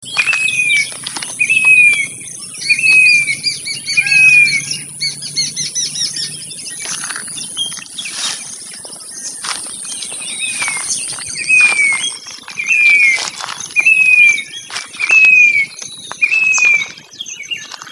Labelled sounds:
Grey-bellied Cuckoo (Cacomantis passerinus)
- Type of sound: call, song
- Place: Pale-Velsao, Goa, India
- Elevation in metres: 10
- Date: 2014-06-15 11:00